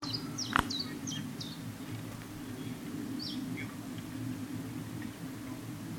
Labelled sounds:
Common Chiffchaff (Phylloscopus collybita)
- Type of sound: call, song
- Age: adult
- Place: Gmina Leszno (near Leszno), Powiat warszawski zachodni, Mazowieckie, Poland
- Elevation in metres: 90
- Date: 2023-09-28 15:30
- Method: in the hand
- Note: during migration